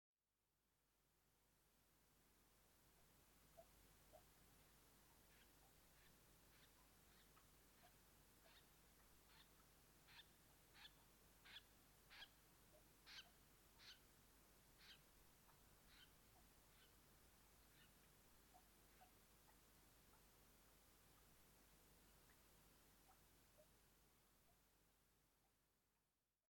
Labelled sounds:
Common Snipe (Gallinago gallinago)
- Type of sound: nocturnal flight call
- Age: adult
- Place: Rùm, Highland Council, Scotland, United Kingdom
- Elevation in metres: 10
- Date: 2023-03-05 03:18